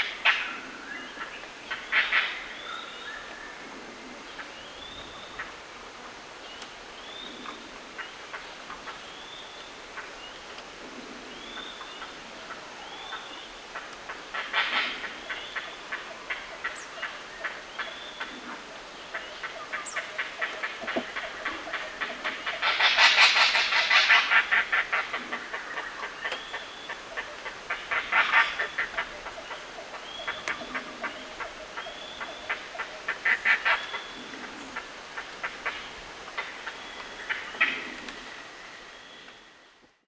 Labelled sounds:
Oriental Dollarbird (Eurystomus orientalis)
- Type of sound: call